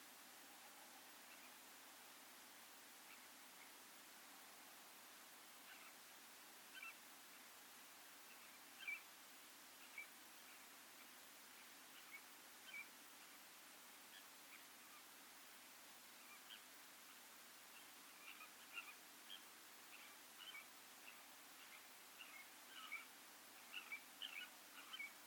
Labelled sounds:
Sandwich Tern (Thalasseus sandvicensis)
- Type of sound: nocturnal flight call
- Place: Great Britain (near Nafferton), East Riding of Yorkshire, England, United Kingdom
- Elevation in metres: 10
- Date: 2020-07-12 00:13
- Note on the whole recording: A flock of Sandwich Terns recorded over my garden at 00:13, 11km from the North Sea. Only a handful of records from the Hull Valley